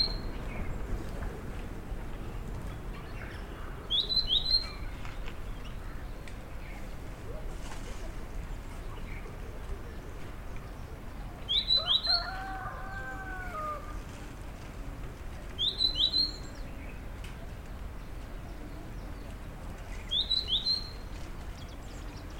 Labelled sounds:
Grey-headed Canary-flycatcher (Culicicapa ceylonensis)
- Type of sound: call